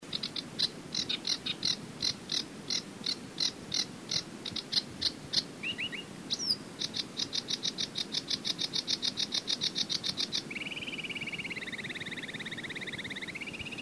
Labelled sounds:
Sedge Warbler (Acrocephalus schoenobaenus)
- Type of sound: song
- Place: Pogorzelce, Poland
- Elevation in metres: 150
- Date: 1988-06-30
- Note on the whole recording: Second half of recording. Ref. tape 2A 47-84